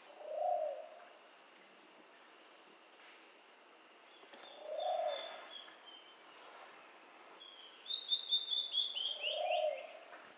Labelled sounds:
Plumbeous Pigeon (Patagioenas plumbea)